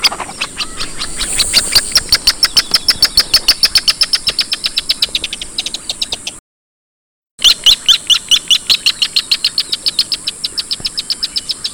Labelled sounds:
Northern Jacana (Jacana spinosa)
- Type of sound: call
- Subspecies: spinosa
- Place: Guarumal, Alanje, Provincia de Chiriquí, Panama
- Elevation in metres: 0
- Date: 2018-06-20 18:30
- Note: Two cuts of an individual male. Responded to playback along with a female ( XC495566); birds sexed by differences in size and shape. Recently harvested agricultural field with many wet areas